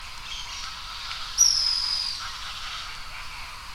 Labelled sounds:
Plain Inezia (Inezia inornata)
- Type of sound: song
- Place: Pantanal, Porto Jofre area, Mato Grosso, Brazil
- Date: 2005-07-29 08:00
- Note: ID certainty 100%. (Archiv. tape 377 side A track 31 seq. A)